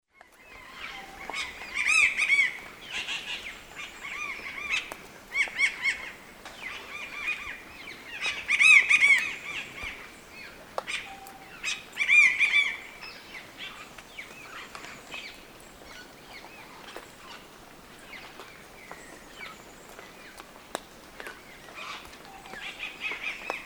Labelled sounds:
Northern Mountain Cacique (Cacicus leucoramphus)
- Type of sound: call
- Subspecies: leucoramphus
- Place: Napo: 'Cabañas San Isidro', 1-2 km SW Cosanga, Ecuador
- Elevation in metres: 2100